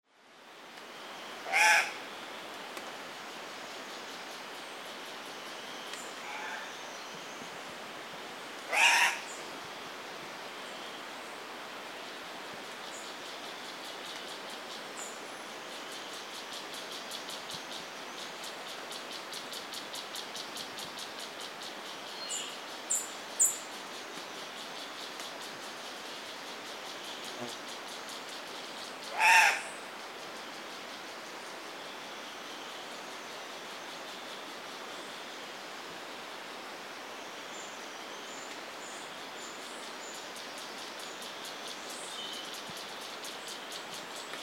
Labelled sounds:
Andean Cock-of-the-rock (Rupicola peruvianus)
- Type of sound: call
- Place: Río Blanco (Parte Alta), Cordillera del Cóndor, Ecuador
- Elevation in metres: 2100
- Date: 2017-09-06 07:30